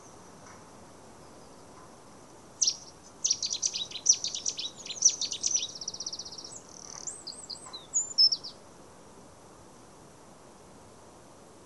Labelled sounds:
Cetti's Warbler (Cettia cetti)
- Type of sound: song
- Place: Cahore Marsh, Ireland
- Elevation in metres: 0
- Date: 2022-04-22 19:00